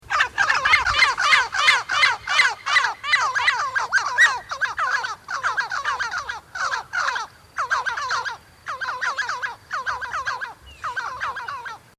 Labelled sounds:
Red-browed Amazon (Amazona rhodocorytha)
- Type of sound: flight call
- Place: Nova Venécia (ES), Brazil
- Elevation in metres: 400
- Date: 2007-05-12